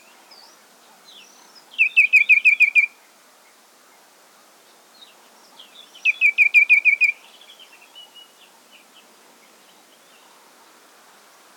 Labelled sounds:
Ashy Tit (Melaniparus cinerascens)
- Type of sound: song